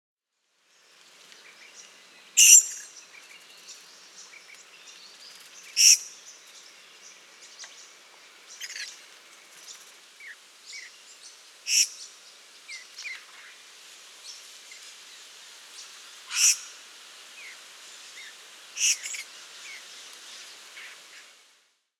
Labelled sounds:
Purple-crowned Lorikeet (Parvipsitta porphyrocephala)
- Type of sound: call
- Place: Tomingley Rd, Dryandra Woodland, Western Australia, Australia
- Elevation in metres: 340
- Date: 2017-07-25 08:00